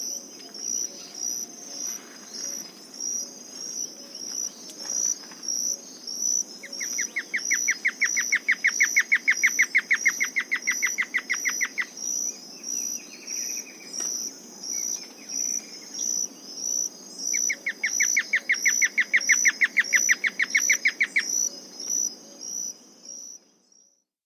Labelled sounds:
Black-hooded Antwren (Formicivora erythronotos)
- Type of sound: song